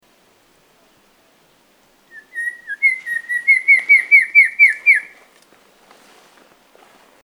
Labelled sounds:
White-browed Antpitta (Hylopezus ochroleucus)
- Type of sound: canto
- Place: Reserva do Sítio Nascente, Araripe-CE, Ceará, Brazil
- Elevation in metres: 675
- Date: 2016-02-05 08:25
- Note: habitat:Mata Úmida/Seca; recorder:Sony PCM-M10; microphone:Sennheiser ME-066; volume setting:6.; weather:Ensolarado